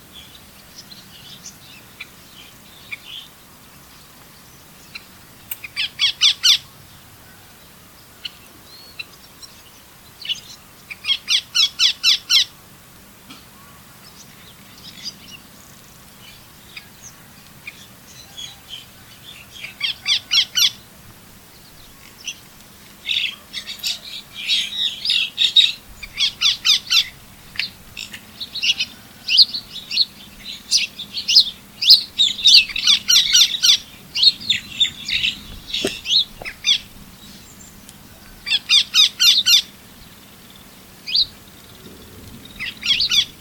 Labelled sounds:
Eurasian Wryneck (Jynx torquilla)
- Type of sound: call, song
- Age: adult
- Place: eBird hotspot Lat Krabang paddies, Bangkok, Thailand
- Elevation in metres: 0
- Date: 2023-10-31 10:00